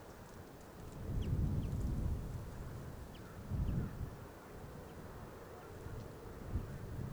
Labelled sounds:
Twite (Linaria flavirostris)